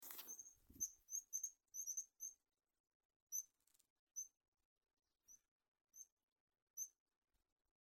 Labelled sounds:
Blue-throated Mountaingem (Lampornis clemenciae)
- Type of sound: song
- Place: Lagunillas, Santiago, Nuevo Leon, Mexico
- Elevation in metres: 2100
- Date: 2023-12-30 08:12